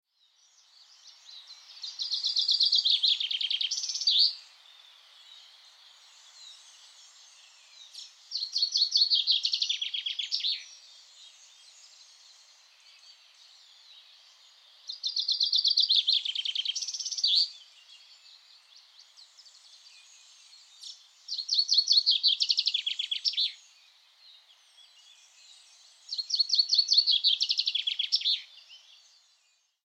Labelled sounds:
Common Chaffinch (Fringilla coelebs)
- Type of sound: song
- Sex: male
- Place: Seixiños, O Carballal, Santiago de Compostela, Galicia, Spain
- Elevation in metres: 380
- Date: 2023-04-10 11:00